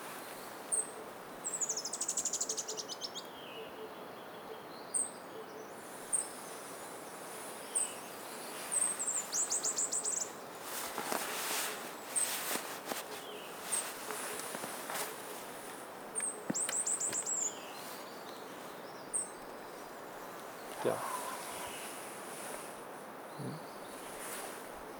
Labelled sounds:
Ferruginous Flycatcher (Muscicapa ferruginea)
- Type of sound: call, song
- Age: adult
- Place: Taiwan, Chiayi County, Taiwan Province
- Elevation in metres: 3100
- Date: 2018-05-24 08:47